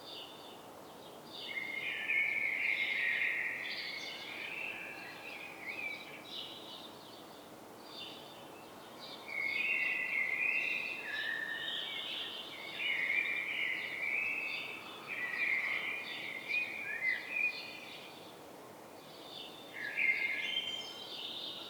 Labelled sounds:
Common Blackbird (Turdus merula)
- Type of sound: song